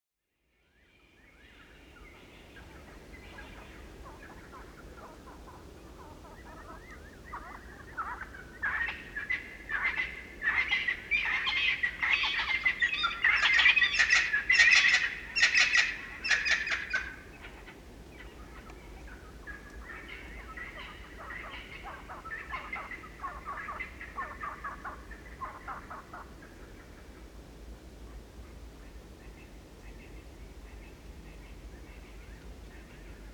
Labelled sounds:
Natal Spurfowl (Pternistis natalensis)
- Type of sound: song
- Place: Makhado Local Municipality (near Louis Trichardt), Vhembe District Municipality, Limpopo, South Africa
- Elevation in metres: 1100
- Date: 2023-09-02 04:30